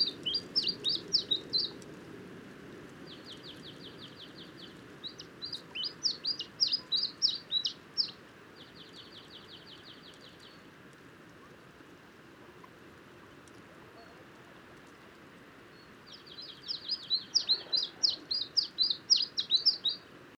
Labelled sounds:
Common Chiffchaff (Phylloscopus collybita)
- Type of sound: song